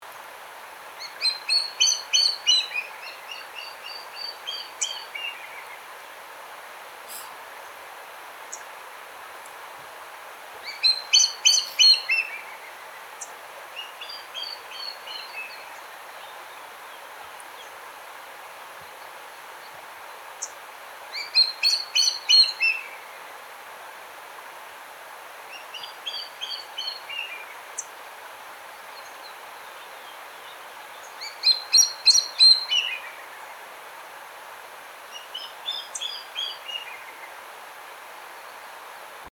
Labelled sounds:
Common Black Hawk (Buteogallus anthracinus)
- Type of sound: call
- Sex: female, male
- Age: adult
- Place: Lake Montezuma, Yavapai County, Arizona, United States
- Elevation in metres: 1200
- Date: 2022-05-04 06:00
- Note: About 50m away in riparian area with large sycamores, seemed agitated so likely near nest. Pair calling back and forth